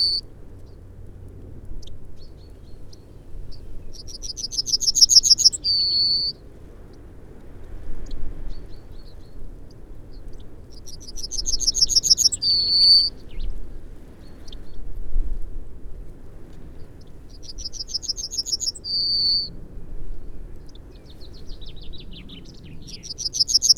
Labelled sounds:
Yellowhammer (Emberiza citrinella)